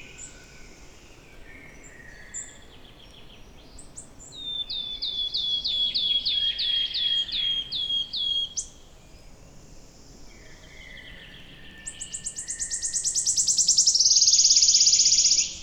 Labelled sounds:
Wood Warbler (Phylloscopus sibilatrix)
- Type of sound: song